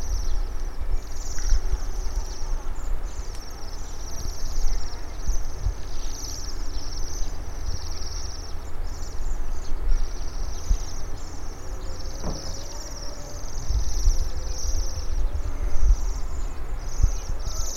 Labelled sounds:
Bohemian Waxwing (Bombycilla garrulus)